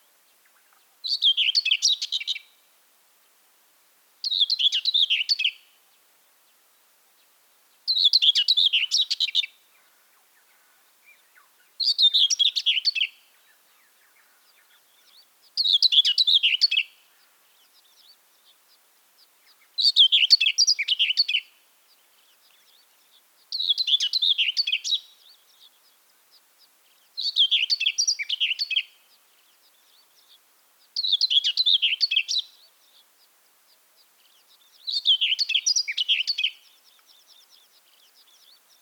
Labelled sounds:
Common Whitethroat (Curruca communis)
- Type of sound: song